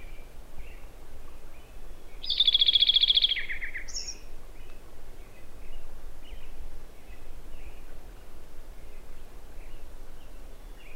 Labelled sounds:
Lincoln's Sparrow (Melospiza lincolnii)
- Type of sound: song